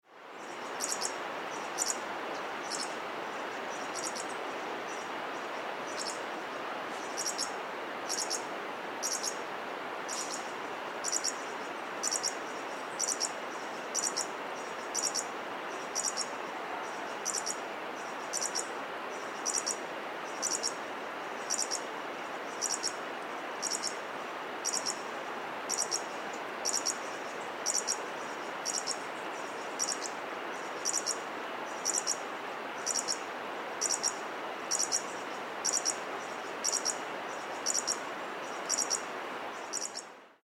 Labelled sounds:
Lesser Violetear (Colibri cyanotus)
- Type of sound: song
- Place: La Mucuy (Merida), Venezuela
- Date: 2007-07-31